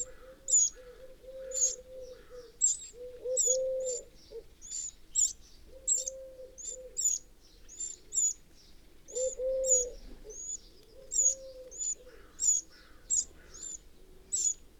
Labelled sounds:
Eurasian Wren (Troglodytes troglodytes)
- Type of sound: call